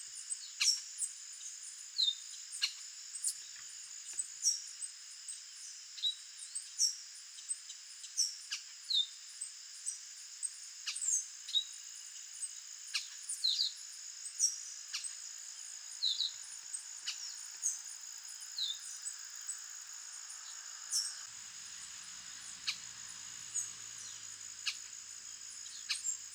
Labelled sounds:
Velasquez's Woodpecker (Melanerpes santacruzi)
- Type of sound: call
- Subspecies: dubius
- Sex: female
- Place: La Nueva Esperanza, San Juan Bautista Valle Nacional, Oaxaca, Mexico
- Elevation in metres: 550
- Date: 2023-11-23 10:01